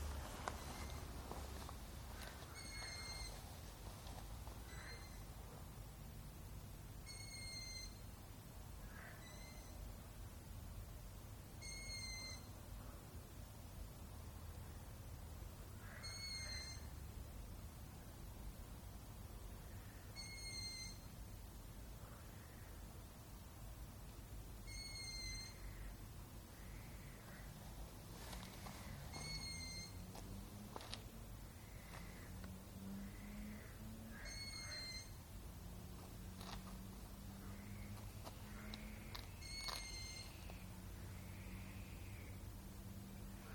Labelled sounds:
Long-eared Owl (Asio otus)
- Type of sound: begging call
- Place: Region Hannover (near Uetze), Niedersachsen, Germany
- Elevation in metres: 60
- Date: 2021-06-10 23:20
- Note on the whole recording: Tascam DR-05X – recording not modified. House gardens. Adult bird was seen flying around